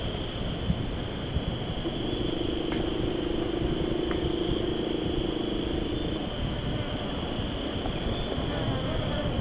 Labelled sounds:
Scarlet-banded Barbet (Capito wallacei)
- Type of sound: song
- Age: adult
- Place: Plataforma, San Martin, Peru
- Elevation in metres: 1600
- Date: 2022-11-09 07:00